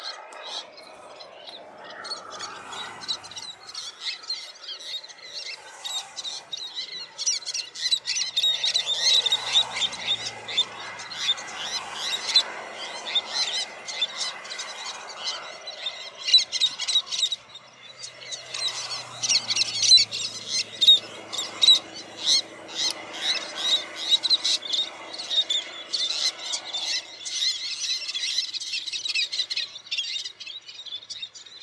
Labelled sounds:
Least Tern (Sternula antillarum)
- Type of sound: call
- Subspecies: antillarum
- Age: adult
- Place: Rodanthe, Dare County, North Carolina, United States
- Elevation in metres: 0
- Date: 2022-05-21 16:10
- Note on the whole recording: Breeding colony - adults coming in with food